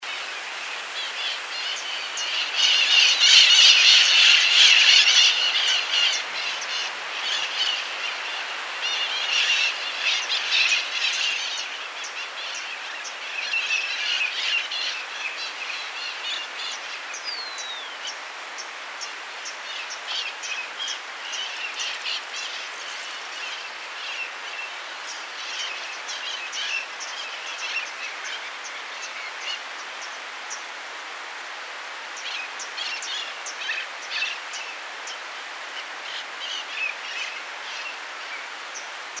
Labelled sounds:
Mitred Parakeet (Psittacara mitratus)
- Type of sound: call
- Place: Chachapoyas, Amazonas Region, Peru
- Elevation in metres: 2000
- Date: 2013-06-15 12:30
- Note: Flight calls from a group of 40+ individuals as they chased a juvenile Geranoaetus melanoleucus away from a nest cliff and returned en masse. Birds in the flock had fairly restricted red on forehead, but it approached the orbit skin in most, and entirely encircled it in a few. There were some 'hockingi/alticola' types with only red along the base of the bill and not reaching the orbit, however. Also blue on crown was noticed on a few individuals